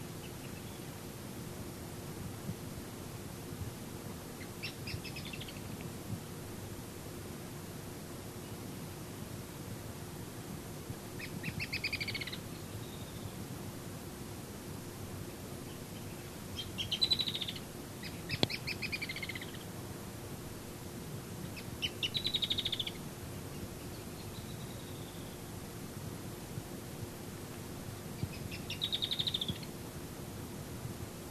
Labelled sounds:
Creamy-crested Spinetail (Cranioleuca albicapilla)